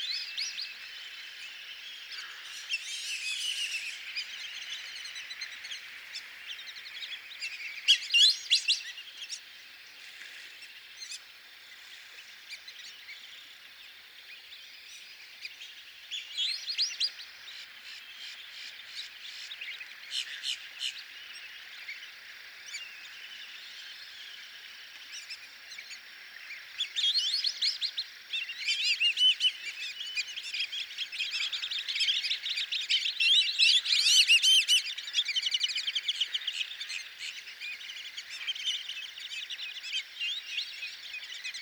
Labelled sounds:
Black-bellied Whistling Duck (Dendrocygna autumnalis)